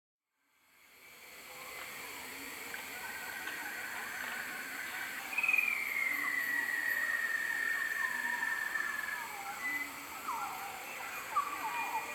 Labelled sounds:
Red-breasted Paradise Kingfisher (Tanysiptera nympha)
- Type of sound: song
- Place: near Malagufuk, Klasow Valley, Sorong, Papua Barat, Indonesia
- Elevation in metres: 100
- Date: 2019-08-19 16:00